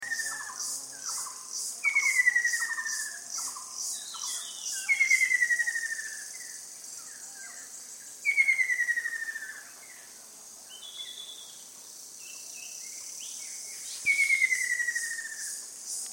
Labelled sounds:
Ruddy Kingfisher (Halcyon coromanda)
- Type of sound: call
- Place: Soraipung, Dehing Patkai Wildlife Sanctuary, Assam, India
- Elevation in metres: 150
- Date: 2019-04-13 11:16